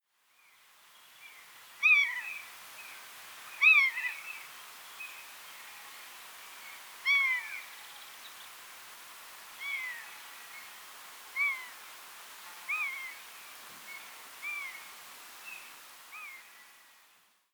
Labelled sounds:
Common Buzzard (Buteo buteo)
- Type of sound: flight call
- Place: Urdenbacher Kämpe, Düsseldorf, Nordrhein-Westfalen, Germany
- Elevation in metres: 30
- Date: 2015-05-13 12:22